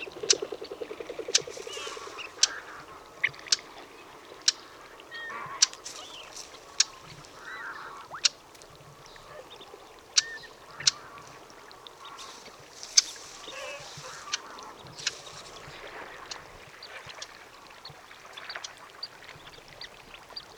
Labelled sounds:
Paddyfield Warbler (Acrocephalus agricola)
- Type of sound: call